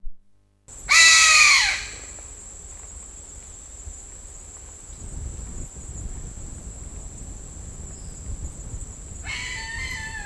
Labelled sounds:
Black Caracara (Daptrius ater)
- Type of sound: call
- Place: Noel Kempff Mercado National Park, Lago Caiman, Bolivia
- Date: 2002-12-13 09:10
- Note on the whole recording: Perch height 20 m. Distance to mike: 40 m. series of calls by pair: one perched and one flying . Habitat: Evergreen lowland forest, Seasonally flooded forest. Ref: NKM16A440